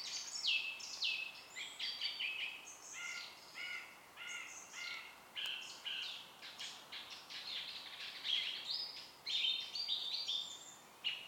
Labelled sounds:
Song Thrush (Turdus philomelos)
- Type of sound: song